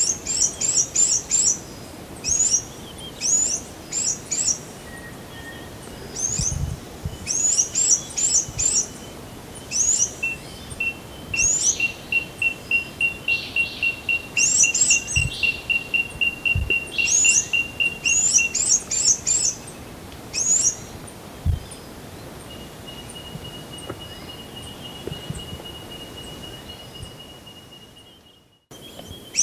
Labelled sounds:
Blue-winged Mountain Tanager (Anisognathus somptuosus)
- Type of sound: call